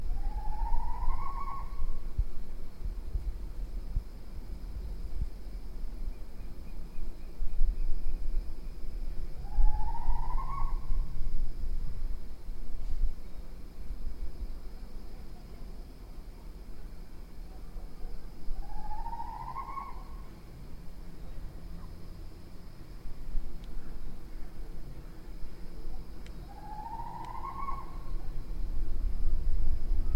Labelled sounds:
Tropical Screech Owl (Megascops choliba)
- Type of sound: song
- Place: Palmas, Palmas, Paraná, Brazil
- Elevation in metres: 1100
- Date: 2015-03-09 23:30
- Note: Em área urbana, numa árvore de quintal